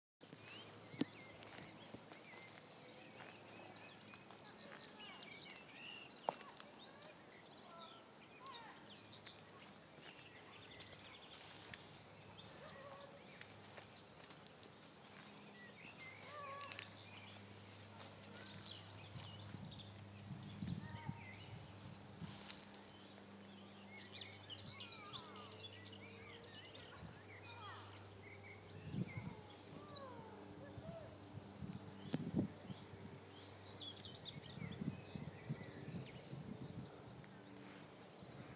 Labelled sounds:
Common Reed Bunting (Emberiza schoeniclus)
- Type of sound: call
- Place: South Oxfordshire District, Oxfordshire, England, United Kingdom
- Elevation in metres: 40
- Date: 2016-05-19 19:30